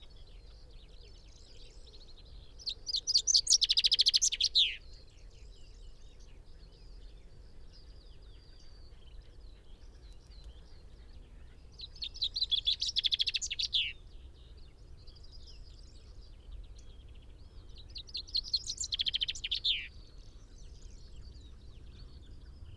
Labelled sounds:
Common Chaffinch (Fringilla coelebs)
- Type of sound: song
- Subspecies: coelebs
- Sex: male
- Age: adult
- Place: Ryedale District, (near Helperthorpe), North Yorkshire, England, United Kingdom
- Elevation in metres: 90
- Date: 2020-03-09 06:15
- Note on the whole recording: Chaffinch song ... parabolic with dpa 4060s to MixPre3 ... not filtered ... background noise